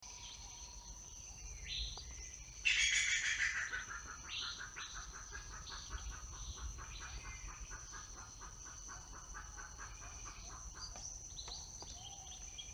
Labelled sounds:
Malayan Peacock-Pheasant (Polyplectron malacense)
- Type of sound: call, song
- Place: Taman Negara National Park, Malaysia
- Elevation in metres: 110
- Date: 2018-08-02 08:39
- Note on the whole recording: Longer recordings (10+min) of this bird are available